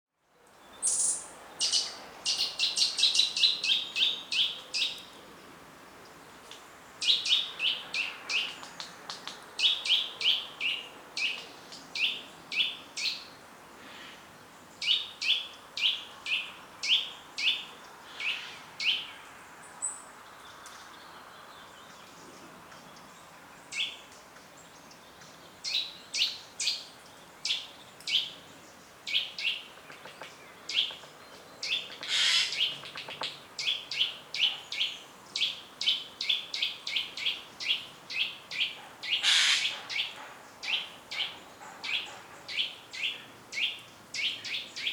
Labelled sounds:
Eurasian Nuthatch (Sitta europaea)
- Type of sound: call
- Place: L'âne qui vole (near Cordes-sur-Ciel), Tarn, Occitanie, France
- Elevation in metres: 180
- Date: 2022-09-12 09:35